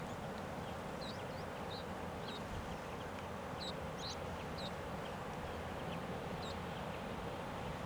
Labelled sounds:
Common Reed Bunting (Emberiza schoeniclus)
- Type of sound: flight call
- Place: Carolles, Manche, Normandie, France
- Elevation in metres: 40
- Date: 2021-11-10 09:00